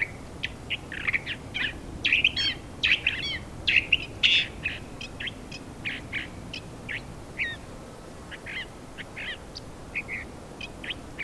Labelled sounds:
California Thrasher (Toxostoma redivivum)
- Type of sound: song